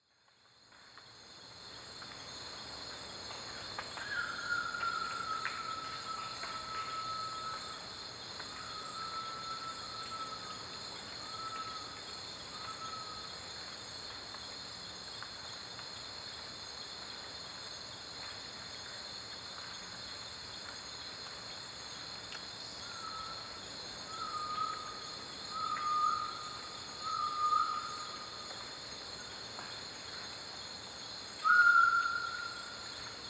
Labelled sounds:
Sulawesi Scops Owl (Otus manadensis)
- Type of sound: call, song
- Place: Sulawesi: Tangkoko lowlands, Indonesia
- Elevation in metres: 30
- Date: 2018-05-04 22:30